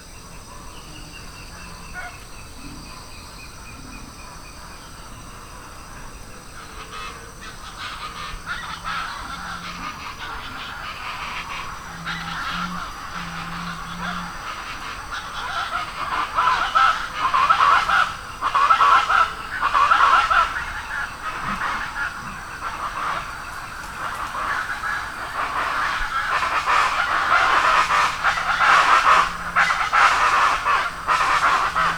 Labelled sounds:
Chaco Chachalaca (Ortalis canicollis)
- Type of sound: call